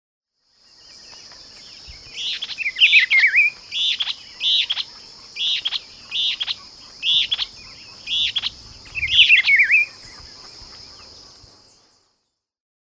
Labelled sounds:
Yellow-bellied Elaenia (Elaenia flavogaster)
- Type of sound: Song
- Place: Entre Rios (Bahia), Brazil
- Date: 2010-06-25 8:00